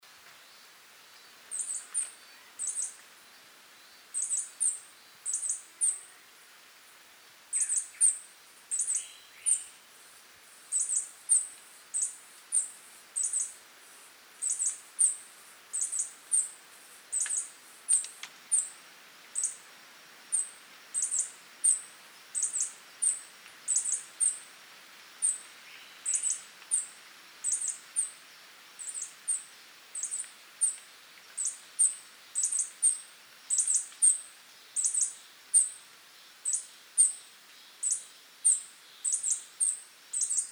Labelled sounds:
Great-billed Hermit (Phaethornis malaris)
- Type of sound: song
- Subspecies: margarettae
- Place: Estação Ecológica de Murici, Murici, Alagoas, Brazil
- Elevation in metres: 540
- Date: 2007-12-09 11:55
- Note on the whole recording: DCB 599-3